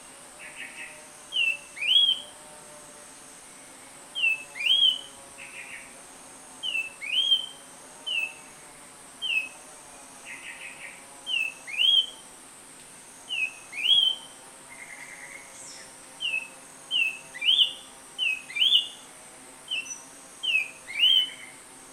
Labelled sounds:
Sumatran Babbler (Pellorneum buettikoferi)
- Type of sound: song